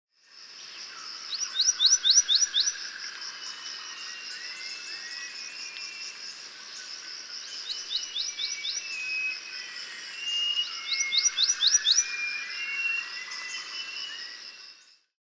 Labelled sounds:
Black-naped Monarch (Hypothymis azurea)
- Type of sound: song
- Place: Deremakot forest reserve, Sabah, Borneo, Malaysia
- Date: 2017-02-08 06:30